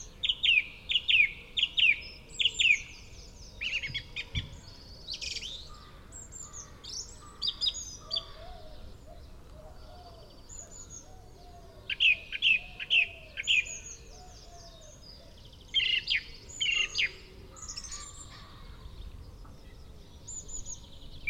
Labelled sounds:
Song Thrush (Turdus philomelos)
- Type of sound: song